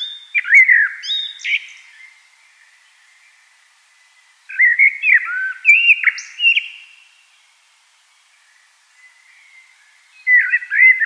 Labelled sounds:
Common Blackbird (Turdus merula)
- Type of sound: song